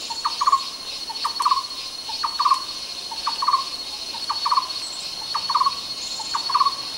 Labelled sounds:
Black-browed Barbet (Psilopogon oorti)
- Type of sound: song
- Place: Fraser's Hill, Pahang, Malaysia
- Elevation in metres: 1200
- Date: 2013-09-12 08:30